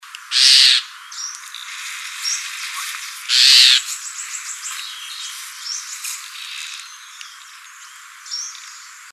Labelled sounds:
Daurian Starling (Agropsar sturninus)
- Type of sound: call
- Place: Wu Yi-Peng, Sichuan, China
- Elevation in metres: 2550
- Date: 2006-04-26 09:00